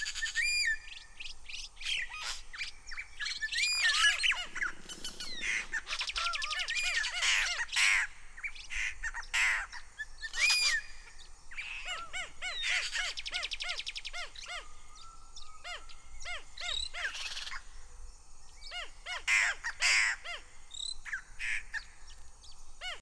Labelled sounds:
Yellow-rumped Cacique (Cacicus cela)